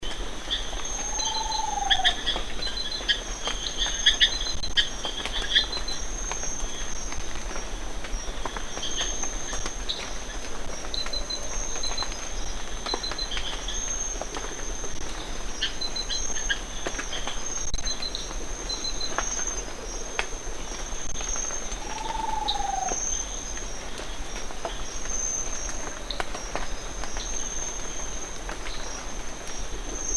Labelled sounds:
Choco Screech Owl (Megascops centralis)
- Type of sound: song
- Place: Pichincha: Río Guaycuyacu, Ecuador
- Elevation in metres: 550
- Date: 2019-09-28 05:20